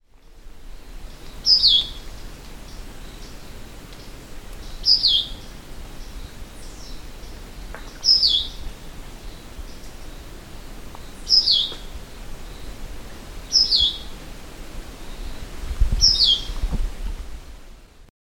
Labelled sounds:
Grey-crowned Yellowthroat (Geothlypis poliocephala)
- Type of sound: call
- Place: Road below Cerro Lodge, Puntarenas, Costa Rica
- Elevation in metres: 10
- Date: 2023-07-08 10:30